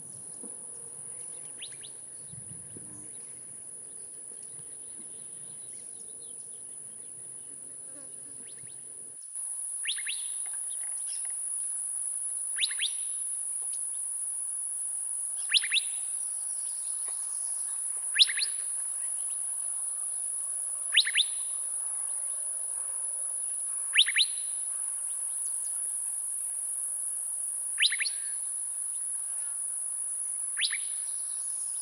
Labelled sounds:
Curve-billed Thrasher (Toxostoma curvirostre)
- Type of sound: call